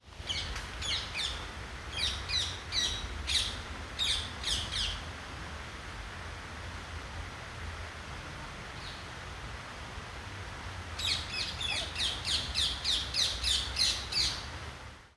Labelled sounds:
Rose-ringed Parakeet (Psittacula krameri)
- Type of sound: call
- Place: Amsterdam, Amsterdam, Noord-Holland, Netherlands
- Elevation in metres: 0
- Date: 2023-09-10 12:30